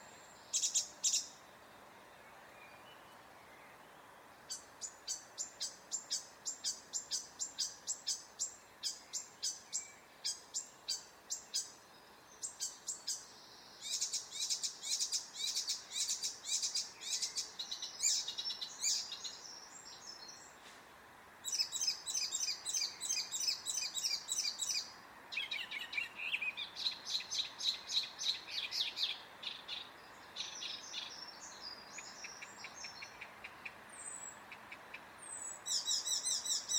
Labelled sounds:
Icterine Warbler (Hippolais icterina)
- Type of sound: song